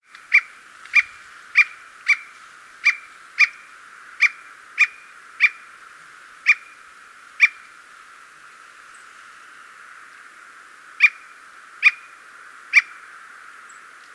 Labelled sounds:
Andean Flicker (Colaptes rupicola)
- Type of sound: call
- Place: Llanganuco lake area, Ancash, Peru
- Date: 2008-07-25 09:00
- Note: ID certainty 100%. (Archiv. tape 532 side A track 65 seq. A)